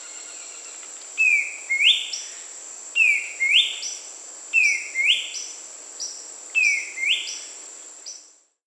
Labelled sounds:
Varzea Schiffornis (Schiffornis major)
- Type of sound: song
- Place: Reserva Natural Palmarí, Rio Javarí, AM, Brazil
- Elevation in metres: 80
- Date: 2020-10-03 07:00